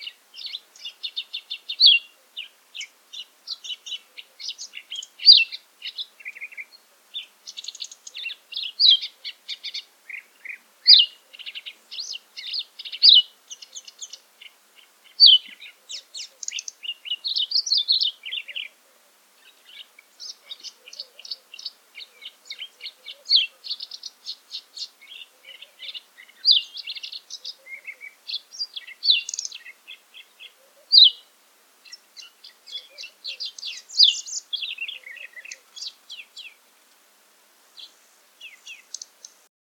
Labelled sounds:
Yellow-bellied Eremomela (Eremomela icteropygialis)
- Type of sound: song
- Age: adult
- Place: Mamusa Local Municipality (near Avondster), Bophirima, North West, South Africa
- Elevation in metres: 1400
- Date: 2021-04-09 13:30
- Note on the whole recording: This amazing call was filled with mimicking. Went on for almost a minute and a half. From top of thorn tree